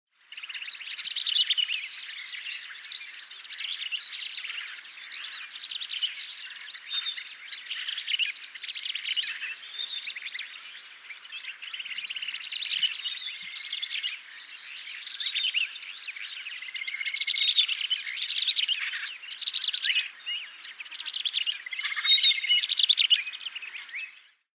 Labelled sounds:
Boran Cisticola (Cisticola bodessa)